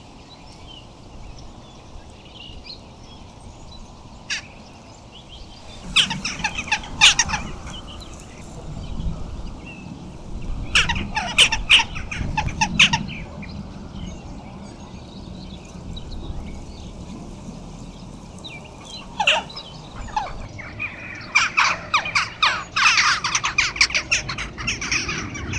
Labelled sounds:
Western Jackdaw (Coloeus monedula)
- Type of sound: call